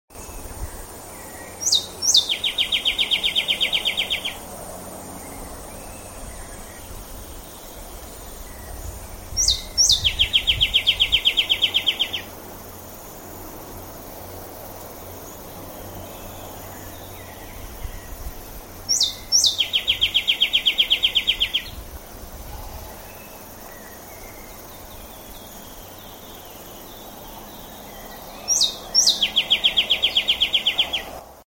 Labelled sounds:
Green-backed Sparrow (Arremonops chloronotus)
- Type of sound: call, song
- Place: Sendero La Naturaleza - Parque Nacional Azul Meambar, Honduras
- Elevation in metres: 800
- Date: 2019-06-08 14:00